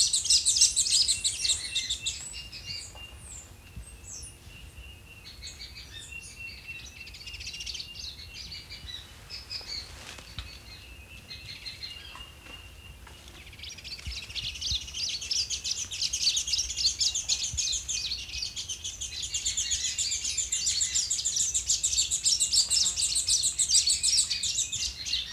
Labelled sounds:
Santa Marta Warbler (Myiothlypis basilica)